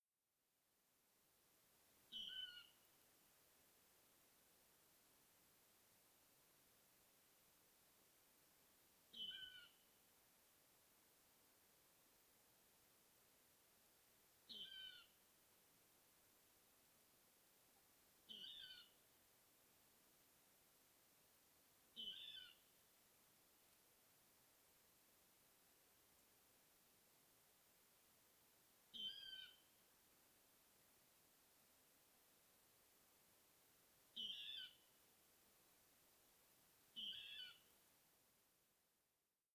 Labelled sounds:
Water Rail (Rallus aquaticus)
- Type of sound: call
- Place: Gmina Dubeninki (near Czarnowo Średnie), gołdapski, Warmińsko-Mazurskie, Poland
- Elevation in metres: 190
- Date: 2020-04-30 17:30
- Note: Marshland and inside mixed temperate forest. Autonomous recorder (AudioMoth). Noise reduction